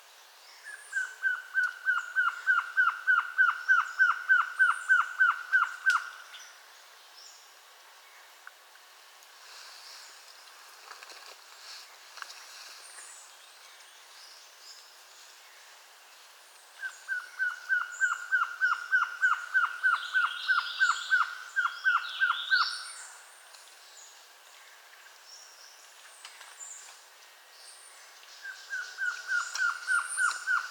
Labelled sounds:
Gartered Trogon (Trogon caligatus)
- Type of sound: song
- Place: track to peak nr Quetzal camp, El Triunfo, Mexico
- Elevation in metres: 2300
- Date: 2022-03-22 06:00